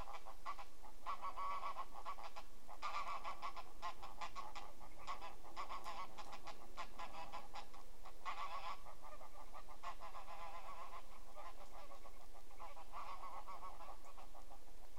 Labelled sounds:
Greylag Goose (Anser anser)
- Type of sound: call